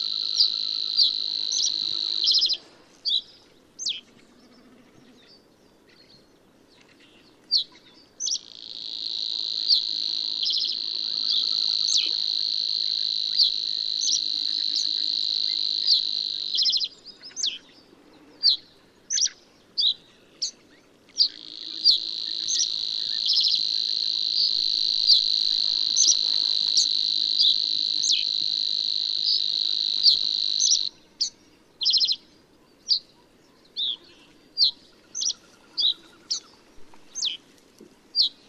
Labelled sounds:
Savi's Warbler (Locustella luscinioides)
- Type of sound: song